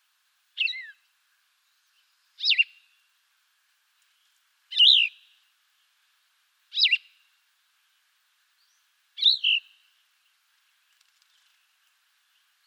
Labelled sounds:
Plumbeous Vireo (Vireo plumbeus)
- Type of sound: song